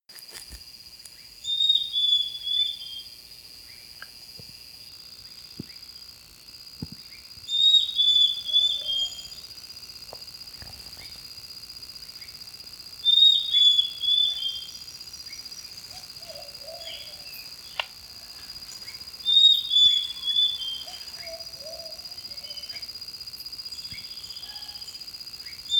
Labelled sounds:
Cordillera Azul Antbird (Myrmoderus eowilsoni)
- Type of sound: song
- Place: Plataforma, San Martin, Peru
- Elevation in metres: 1600
- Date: 2017-07-25 08:16
- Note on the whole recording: Background noise somewhat reduced